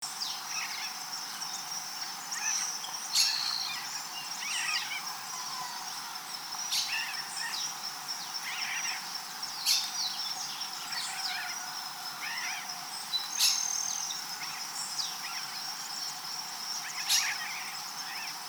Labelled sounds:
Blue-winged Macaw (Primolius maracana)
- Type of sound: flight call
- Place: Montanha, Espírito Santo, Brazil
- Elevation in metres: 190
- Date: 2018-03-02 07:00
- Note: FCF2415 - Fonoteca Casa da Floresta